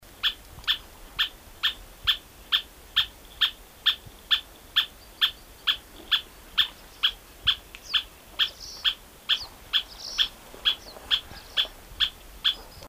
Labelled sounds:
Puna Tapaculo (Scytalopus simonsi)
- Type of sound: call, call after playback
- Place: Acjanaco, Peru
- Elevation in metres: 3300
- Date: 2008-11-11 14:00